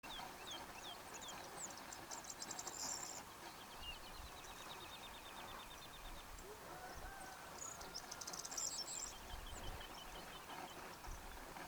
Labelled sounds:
Corn Bunting (Emberiza calandra)
- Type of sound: song
- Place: Büzeyir, Lerik, Ardabil Province, Azerbaijan
- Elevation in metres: 1500
- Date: 2019-04-12 07:30